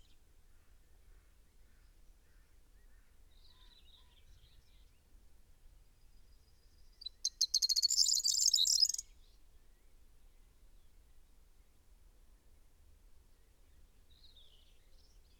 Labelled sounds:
Corn Bunting (Emberiza calandra)
- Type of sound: song